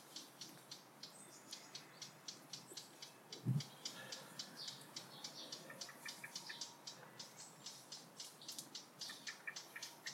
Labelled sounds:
Eurasian Blackcap (Sylvia atricapilla)
- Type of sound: call